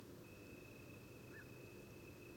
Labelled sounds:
Black-crowned Night Heron (Nycticorax nycticorax)
- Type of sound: nocturnal flight call
- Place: Saint-Junien, Haute-Vienne, Nouvelle-Aquitaine, France
- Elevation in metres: 220
- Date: 2021-09-15 01:29